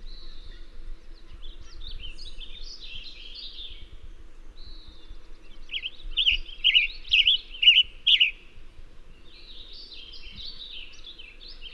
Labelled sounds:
Western Tanager (Piranga ludoviciana)
- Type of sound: song